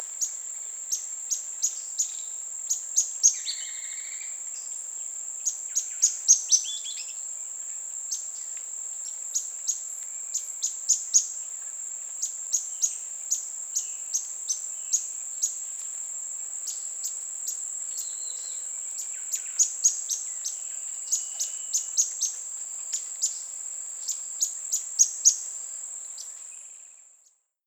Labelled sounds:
Plain Xenops (Xenops minutus)
- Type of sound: call, flight call
- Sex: male
- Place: Reserva Natural Palmarí, Rio Javarí, AM, Brazil
- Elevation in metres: 80
- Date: 2018-09-25 10:00